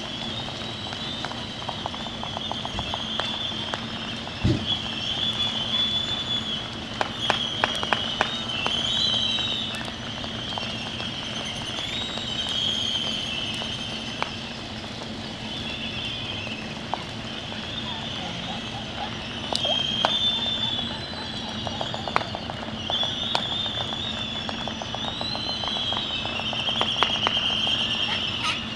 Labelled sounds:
Laysan Albatross (Phoebastria immutabilis)